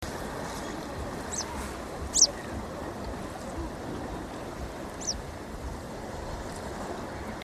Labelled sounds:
Western Yellow Wagtail (Motacilla flava)
- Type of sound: call
- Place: Praia Norte, Viana do Castelo, Portugal
- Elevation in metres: 0
- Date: 2018-08-11 16:52